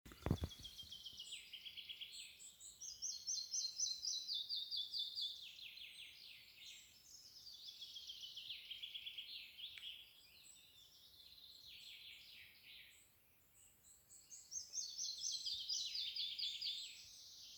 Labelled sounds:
Red-breasted Flycatcher (Ficedula parva)
- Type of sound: song
- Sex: male
- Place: Risö, Hästefjordsområdet, Vänersborg Municipality, Västra Götalands län, Sweden
- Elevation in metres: 70
- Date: 2020-06-06 10:15
- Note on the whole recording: 2:nd cycle male